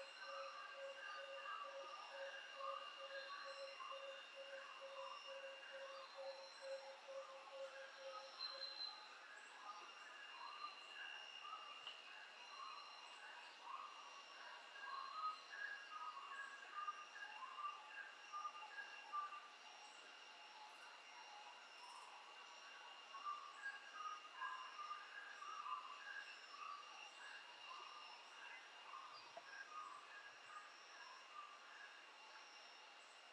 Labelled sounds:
Tawny-bellied Screech Owl (Megascops watsonii)
- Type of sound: song